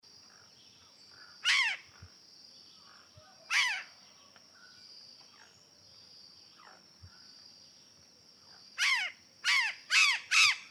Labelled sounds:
Azure Jay (Cyanocorax caeruleus)
- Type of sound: song
- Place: Rio Preto, Itanhaém, São Paulo, Brazil
- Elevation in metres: 20
- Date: 2016-12-21 08:30